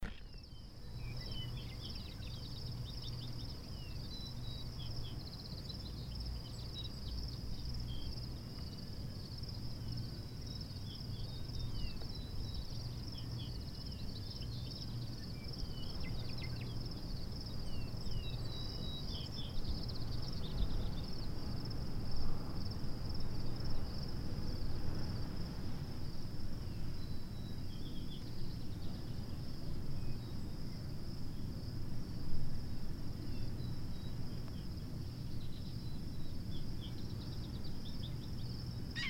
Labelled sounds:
Vesper Sparrow (Pooecetes gramineus)
- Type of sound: song
- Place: Kevin Rim, Toole County, Montana, United States
- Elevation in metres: 1200
- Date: 2015-05-26 11:55